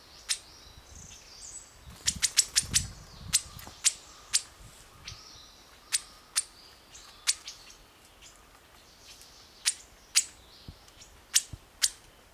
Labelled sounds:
Sao Tome Weaver (Ploceus sanctithomae)